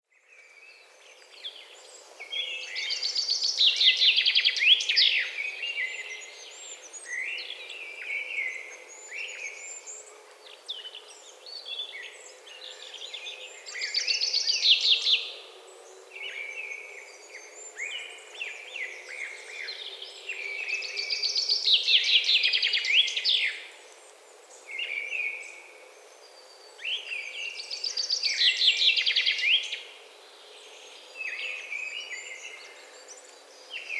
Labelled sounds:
Common Chaffinch (Fringilla coelebs)
- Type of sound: song
- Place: Naturpark Stromberg-Heuchelberg, Baden-Württemberg, Germany
- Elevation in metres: 320
- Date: 2015-03-08